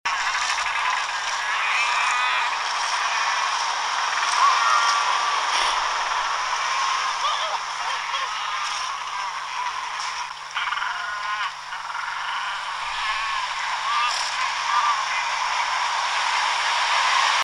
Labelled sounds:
Royal Penguin (Eudyptes schlegeli)
- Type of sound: colony
- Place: Macquarie Island, Australia
- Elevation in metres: 10
- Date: 2000-11-29